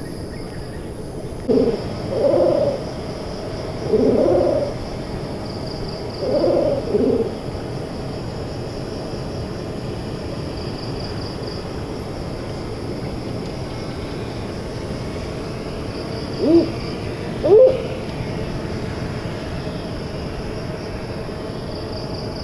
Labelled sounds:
Spotted Wood Owl (Strix seloputo)
- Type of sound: call
- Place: Pasir Ris Park, Singapore
- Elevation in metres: 10
- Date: 2017-05-12 19:30
- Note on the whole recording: The Spotted Wood Owls of Pasir Ris Park have been there for a few months since 2016. The "hoot" sound is actually from 2 different birds, with the lower pitched bird usually calling first, and the higher pitched bird answering almost immediately